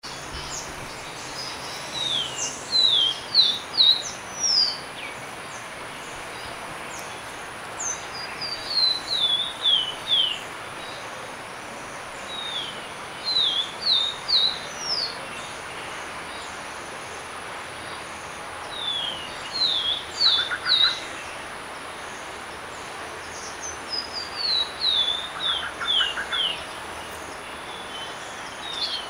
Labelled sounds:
Western Bluebill (Spermophaga haematina)
- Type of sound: song
- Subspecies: pustulata
- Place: Limbe Botanical Garden, Limbe, Cameroon
- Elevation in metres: 0
- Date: 2012-04-07